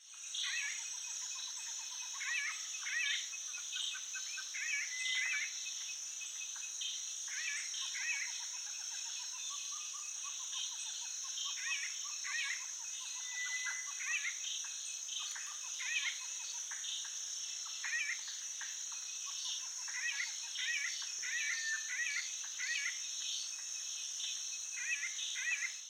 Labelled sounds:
Yellow-browed Camaroptera (Camaroptera superciliaris)
- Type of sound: song
- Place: Wulki Farm, Careysburg, Montserrado, Liberia
- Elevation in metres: 30
- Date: 2015-08-24 07:30
- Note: Same bird as XC270253